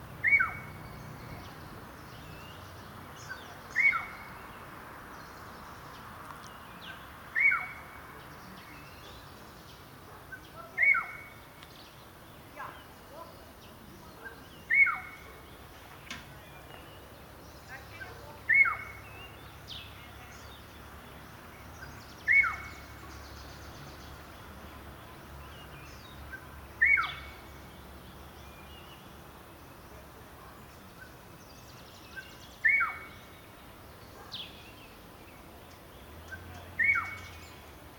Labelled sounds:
Black-headed Oriole (Oriolus larvatus)
- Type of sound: song
- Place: Miotoni Road, Nairobi, Nairobi County, Kenya
- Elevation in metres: 1900
- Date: 2018-04-08 10:30